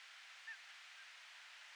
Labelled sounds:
Eurasian Coot (Fulica atra)
- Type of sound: nocturnal flight call
- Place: Augan, Morbihan, Bretagne, France
- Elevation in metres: 90
- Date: 2020-04-03 20:30